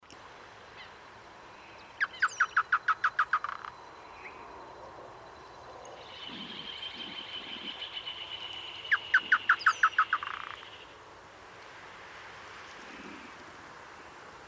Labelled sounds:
Chotoy Spinetail (Schoeniophylax phryganophilus)
- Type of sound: song
- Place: Barra do Quaraí, Brazil
- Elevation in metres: 70
- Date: 2004-08-26 09:41